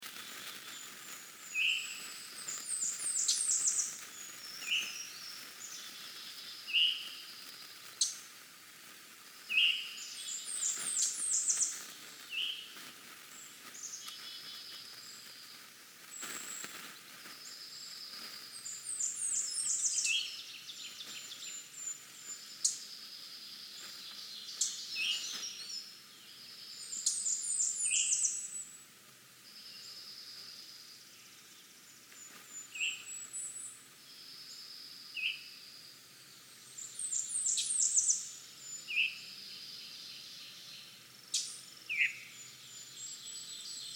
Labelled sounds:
Blackburnian Warbler (Setophaga fusca)
- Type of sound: song
- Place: Newfield, Tompkins County, New York, United States
- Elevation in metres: 550
- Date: 2020-06-06 07:30